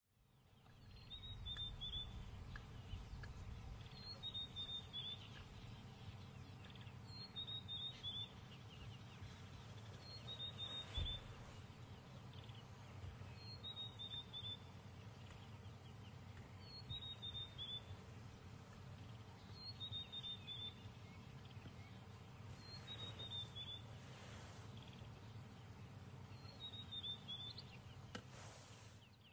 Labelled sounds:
White-browed Scrub Robin (Cercotrichas leucophrys)
- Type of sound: song
- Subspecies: leucophrys
- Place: Sabi Sand Game Reserve (near Kruger Park), Mpumalanga, South Africa
- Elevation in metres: 380
- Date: 2015-01-19 16:54